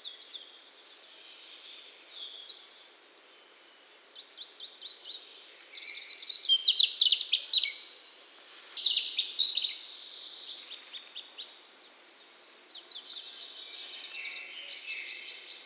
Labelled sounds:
Mugimaki Flycatcher (Ficedula mugimaki)